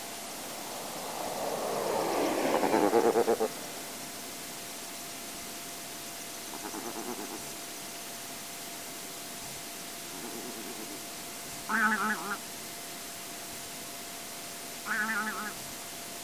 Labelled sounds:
Taiga Bean Goose (Anser fabalis)
- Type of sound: call, flight call
- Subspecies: fabalis
- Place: Kautokeino, Kautokeino, Finnmark, Norway
- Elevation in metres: 300
- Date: 2015-06-20 03:00
- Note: Overnight recording in the breeding area with Zoom H4n and Panasonic DIY-elements. No parabola, only dead kitten for reducing wind-disturbance. Birds flying over the mic's!